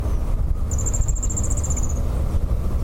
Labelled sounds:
Spotted Piculet (Picumnus pygmaeus)
- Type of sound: song
- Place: Bahia, Brazil
- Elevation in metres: 420
- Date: 2012-05-08 16:41
- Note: Background noise from interstate highway